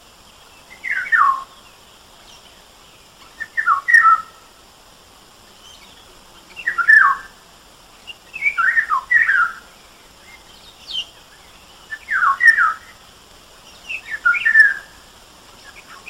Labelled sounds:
Eurasian Golden Oriole (Oriolus oriolus)
- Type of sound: song